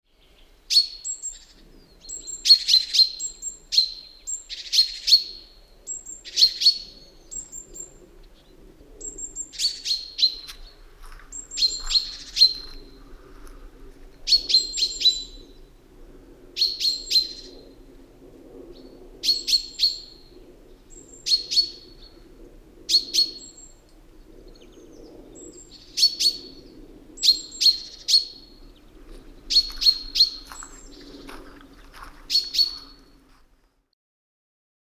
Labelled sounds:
Common Chaffinch (Fringilla coelebs)
- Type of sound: alarm call
- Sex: male
- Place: Chorzele, szczycieński, Warminsko-Mazurskie, Poland
- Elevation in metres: 170
- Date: 2018-04-07 09:30